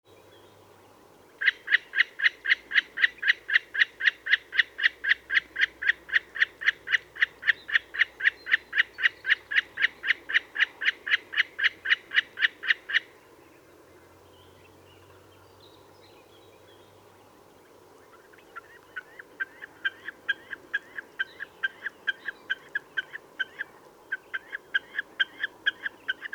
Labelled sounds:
Common Snipe (Gallinago gallinago)
- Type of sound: song
- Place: Ryholm, Västergötland, Sweden
- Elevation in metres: 90
- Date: 2014-04-25 21:18
- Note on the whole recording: Song from ground